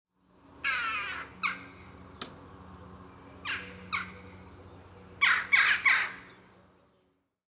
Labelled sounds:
Western Jackdaw (Coloeus monedula)
- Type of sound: flight call
- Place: Cordes-sur-Ciel, Tarn, Occitanie, France
- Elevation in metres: 280
- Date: 2022-09-18 09:30